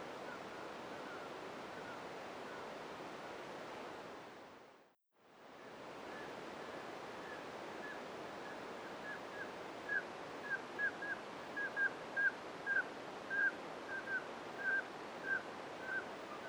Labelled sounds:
Common Scoter (Melanitta nigra)